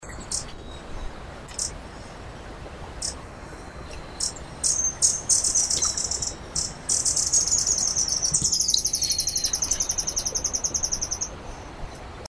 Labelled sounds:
Glittering-throated Emerald (Chionomesa fimbriata)
- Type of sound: call, subsong
- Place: Finca San Jorge, Morelia/Caquetá, Colombia
- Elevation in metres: 240
- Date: 2020-06-20 16:00